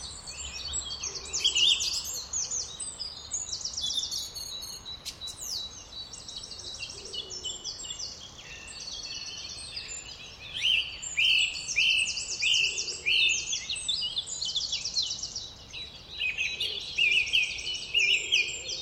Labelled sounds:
Song Thrush (Turdus philomelos)
- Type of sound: song